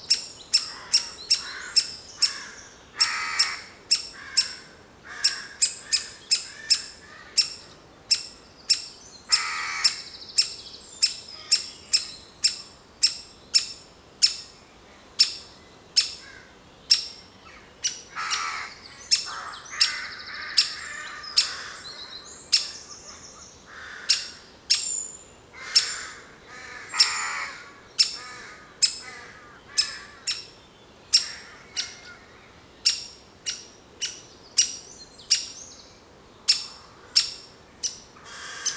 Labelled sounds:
Great Spotted Woodpecker (Dendrocopos major)